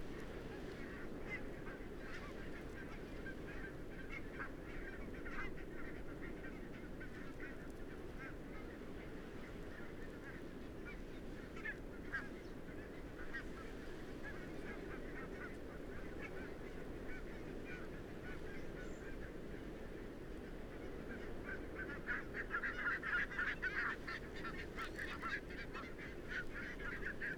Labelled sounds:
Barnacle Goose (Branta leucopsis)